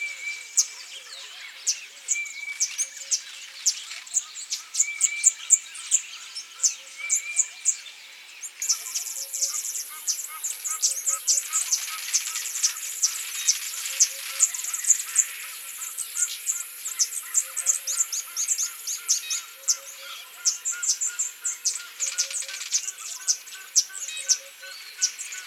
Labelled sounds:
Red-collared Widowbird (Euplectes ardens)